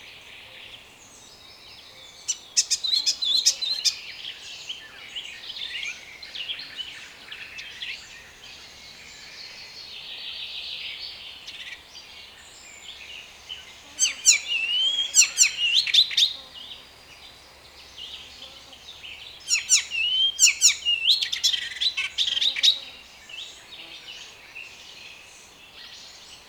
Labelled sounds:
Icterine Warbler (Hippolais icterina)